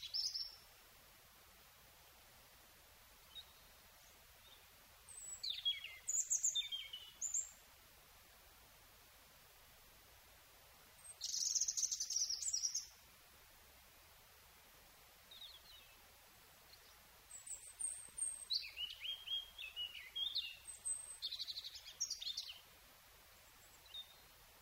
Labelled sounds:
European Robin (Erithacus rubecula)
- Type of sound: song